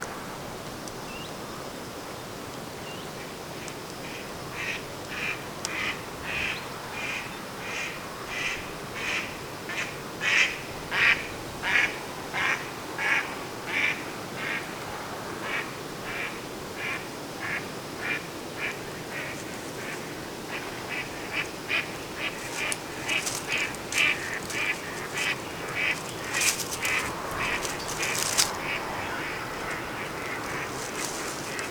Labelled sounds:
Mallard (Anas platyrhynchos)
- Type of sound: flight call
- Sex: male
- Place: Conceição de Tavira, Tavira, Faro, Portugal
- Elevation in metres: 90
- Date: 2019-03-23 17:23
- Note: Gravador / Recorder - Zoom H1n - BOYA BY-MM1 Gravação feita num pequeno lago. / Recorded in a small lake